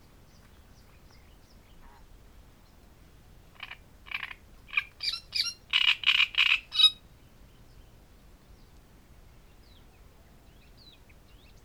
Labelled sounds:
Great Reed Warbler (Acrocephalus arundinaceus)
- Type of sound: song